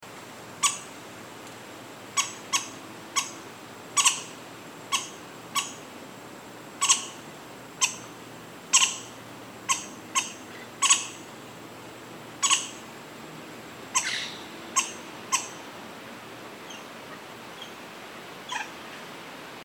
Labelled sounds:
Pale-billed Woodpecker (Campephilus guatemalensis)
- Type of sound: call
- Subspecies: guatemalensis
- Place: La Selva biological station, Heredia, Costa Rica
- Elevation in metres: 60
- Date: 2019-02-01